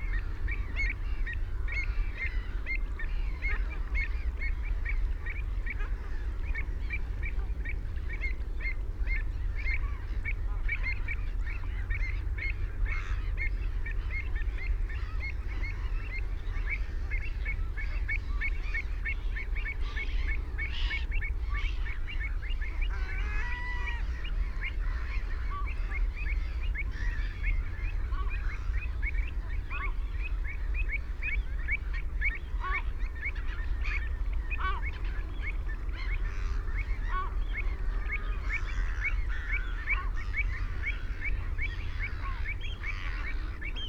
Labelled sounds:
Black-headed Gull (Chroicocephalus ridibundus)